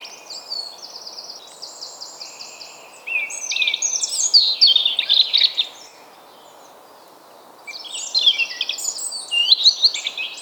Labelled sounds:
European Robin (Erithacus rubecula)
- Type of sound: song
- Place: Siebentischwald, Augsburg, Bavarian Swabia, Bavaria, Germany
- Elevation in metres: 500
- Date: 2014-03-30 08:00
- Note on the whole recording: in mixed forest - sorry for the rail-road-noise in background